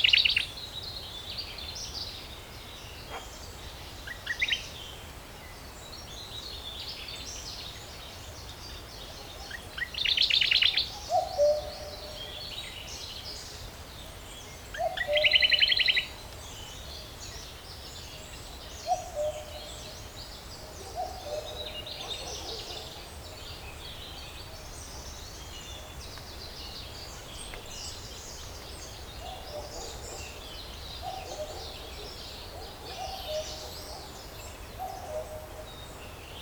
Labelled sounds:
Radde's Warbler (Phylloscopus schwarzi)
- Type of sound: song